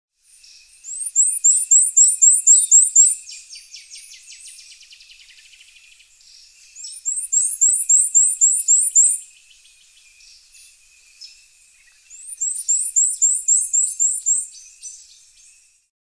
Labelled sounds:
Fawn-breasted Tanager (Pipraeidea melanonota)
- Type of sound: song
- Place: El Morro road, Merida, Venezuela
- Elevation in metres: 2000
- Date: 2000-07-29 09:00
- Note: ID certainty 100%. (Archiv. tape 113 side B track 50 seq. A)